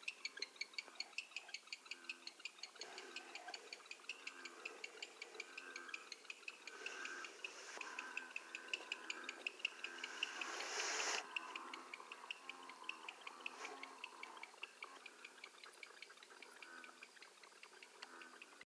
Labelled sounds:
American Barn Owl (Tyto furcata)
- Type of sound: call